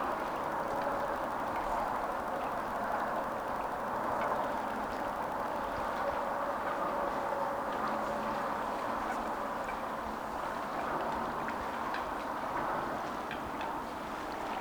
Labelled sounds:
American Coot (Fulica americana)
- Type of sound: call